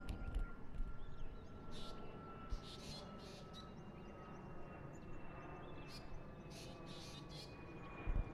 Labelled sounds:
Black Drongo (Dicrurus macrocercus)
- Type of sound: duet
- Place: Aravali Biodiversity Park (near Gurugram), Gurgaon, Delhi, India
- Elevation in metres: 280
- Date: 2021-03-09 07:40